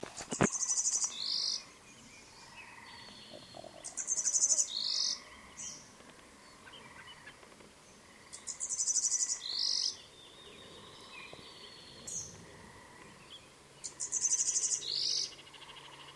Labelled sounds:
Blue-winged Warbler (Vermivora cyanoptera)
- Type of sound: song
- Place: Cavan-Monaghan (near Cavan), Peterborough County, Ontario, Canada
- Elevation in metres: 300
- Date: 2015-06-08 20:00